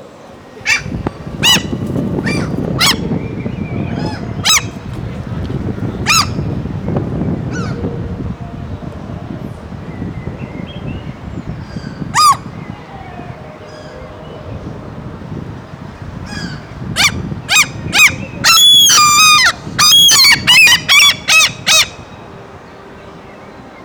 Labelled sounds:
Common Gull (Larus canus)
- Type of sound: call